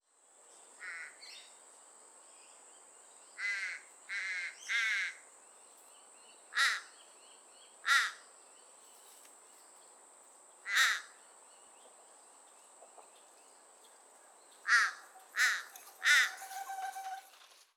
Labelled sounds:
Torresian Crow (Corvus orru)
- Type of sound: call
- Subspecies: cecilae
- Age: adult
- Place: Brisbane City Botanic Gardens (near Brisbane City), Brisbane City, Queensland, Australia
- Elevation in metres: 10
- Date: 2023-03-16 17:00